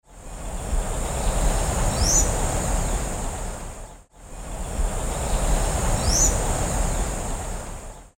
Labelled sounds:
Palm Tanager (Thraupis palmarum)
- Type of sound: call
- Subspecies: violilavata
- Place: Esmeraldas: Playa de Oro, village and vicinity, Río Santiago, Ecuador
- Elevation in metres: 60
- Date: 1997-06-04